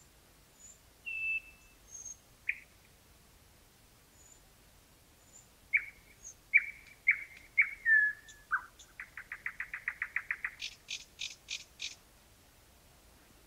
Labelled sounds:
Thrush Nightingale (Luscinia luscinia)
- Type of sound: song